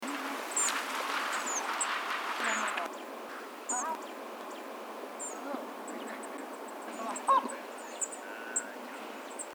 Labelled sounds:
Hawfinch (Coccothraustes coccothraustes)
- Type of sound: call
- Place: Dalanzadgad farm, Umnugovi, Mongolia
- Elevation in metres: 1500
- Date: 2013-05-14 16:00
- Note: Although not seen calling there was a small flock in the tree where the recording was made